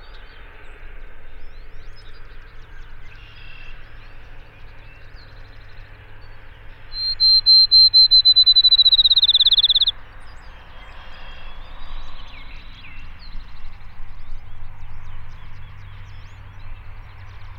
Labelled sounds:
Field Sparrow (Spizella pusilla)
- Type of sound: song